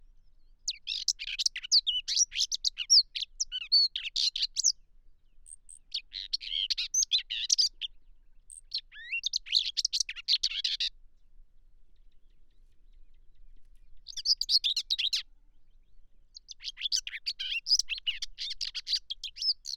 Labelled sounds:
Common Whitethroat (Curruca communis)
- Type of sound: plastic song
- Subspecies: rubicola
- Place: steppe lake near Shar, Kazakhstan
- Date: 2011-05-21 04:24